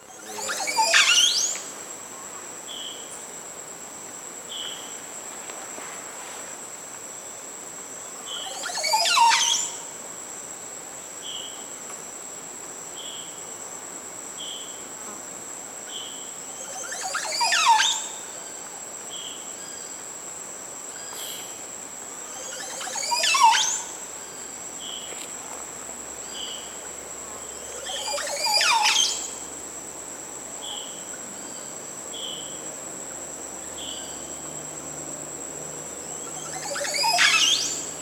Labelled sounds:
Montezuma Oropendola (Psarocolius montezuma)
- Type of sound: song
- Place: La Selva, Heredia, Costa Rica
- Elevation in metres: 80
- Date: 2019-01-01 08:18